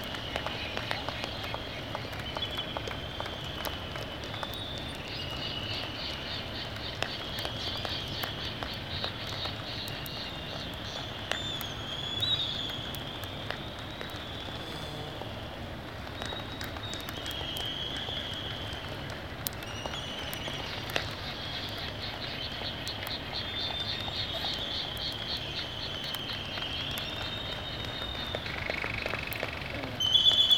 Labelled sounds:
Laysan Albatross (Phoebastria immutabilis)